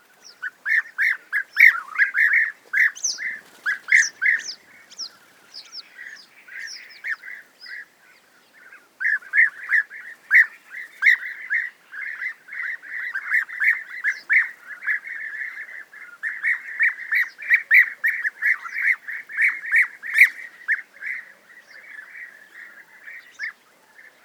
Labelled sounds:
European Bee-eater (Merops apiaster)